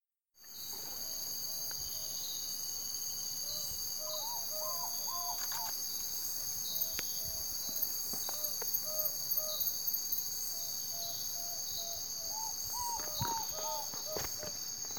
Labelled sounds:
Bare-shanked Screech Owl (Megascops clarkii)
- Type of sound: song
- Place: San Ramón, Provincia de Alajuela, Costa Rica
- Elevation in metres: 1000
- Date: 2017-08-06 20:00